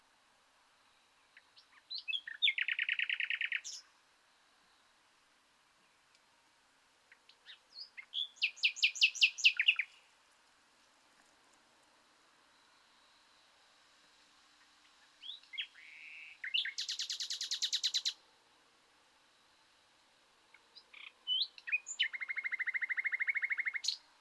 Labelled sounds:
Common Nightingale (Luscinia megarhynchos)
- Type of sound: song
- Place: Saint-Vigor-d'Ymonville, Seine-Maritime, Normandie, France
- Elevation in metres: 0
- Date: 2019-05-02 22:00
- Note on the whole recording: Recorded with Tascam DR05 and parabole Wildtroncis. Estacade du Hode